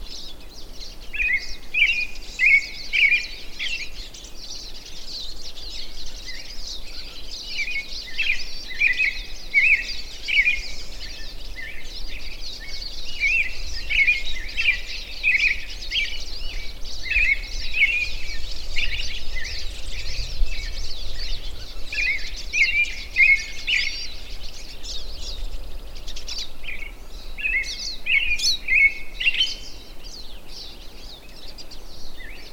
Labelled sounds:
American Robin (Turdus migratorius)
- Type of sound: song